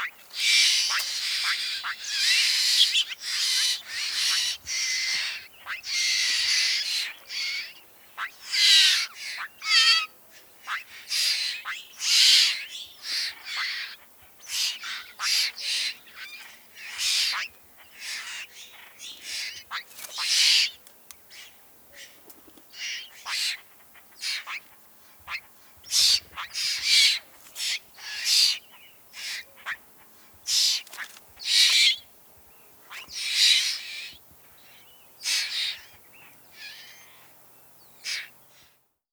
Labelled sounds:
Mexican Jay (Aphelocoma wollweberi)
- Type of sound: begging call, call
- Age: adult, juvenile
- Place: Madera Canyon area, AZ, United States
- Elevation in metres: 1500
- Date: 2022-05-04 07:04
- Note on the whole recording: a couple of begging juveniles in nest, the adult called a little also